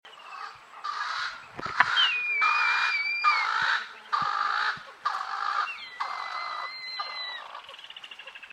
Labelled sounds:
Swainson's Spurfowl (Pternistis swainsonii)
- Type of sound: call
- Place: Kruger NP, South Africa
- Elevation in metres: 300
- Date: 2009-12-25 7:06